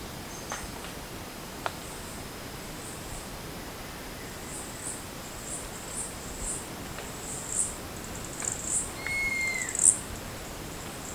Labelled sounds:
Scaled Fruiteater (Ampelioides tschudii)
- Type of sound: song